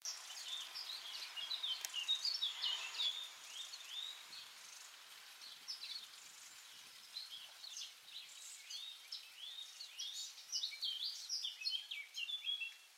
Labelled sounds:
Eurasian Blackcap (Sylvia atricapilla)
- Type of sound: call
- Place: 01630 Sergy, France
- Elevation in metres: 550
- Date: 2012-03-23 11:00